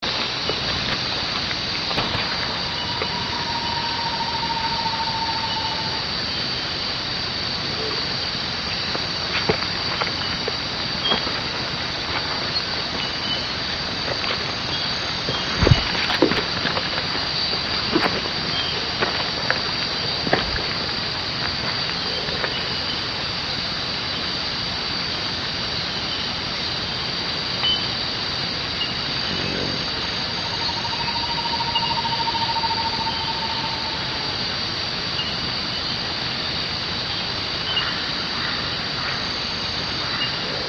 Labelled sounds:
Foothill Screech Owl (Megascops roraimae)
- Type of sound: song
- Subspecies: roraimae
- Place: 'piste Armontabo', piste de Saut Maripa, Saint-Georges, French Guiana
- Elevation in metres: 90
- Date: 2016-03-17 20:00